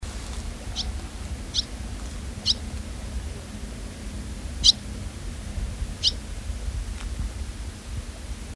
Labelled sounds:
Barn Swallow (Hirundo rustica)
- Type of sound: flight call
- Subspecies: erythrogaster
- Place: British Columbia: Shoal Bay, E Thurlow Island, Canada
- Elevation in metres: 0
- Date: 2018-08-12 08:38